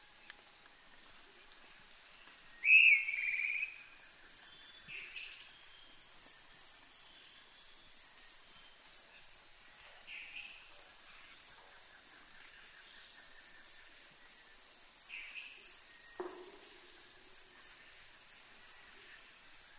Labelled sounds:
Lawrence's Thrush (Turdus lawrencii)
- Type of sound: song